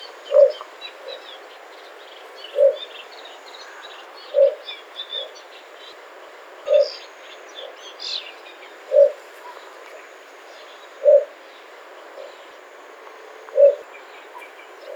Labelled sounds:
Little Bittern (Ixobrychus minutus)
- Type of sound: call
- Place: Castiglione della Pescaia, Provincia di Grosseto, Toscana, Italy
- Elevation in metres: 0
- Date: 2012-06-17 20:30